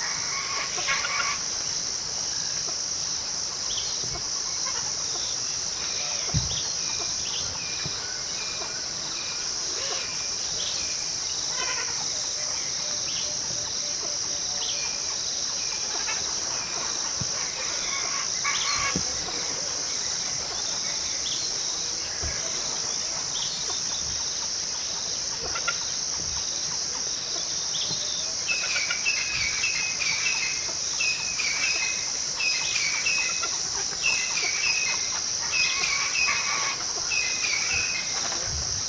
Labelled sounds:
Trumpeter Hornbill (Bycanistes bucinator)
- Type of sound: call